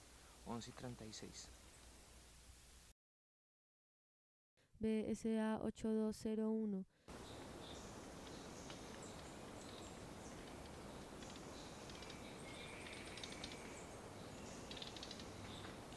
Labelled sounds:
Grey-breasted Wood Wren (Henicorhina leucophrys)